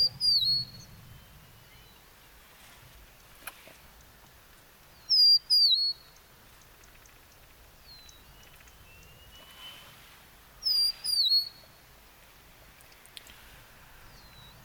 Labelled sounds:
Rufous-naped Lark (Mirafra africana)
- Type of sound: song